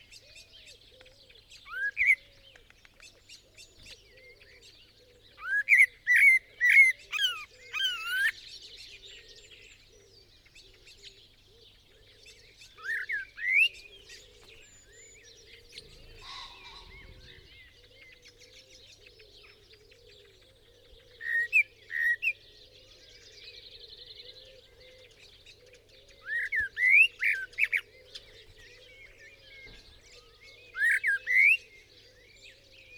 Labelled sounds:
Common Blackbird (Turdus merula)
- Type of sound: song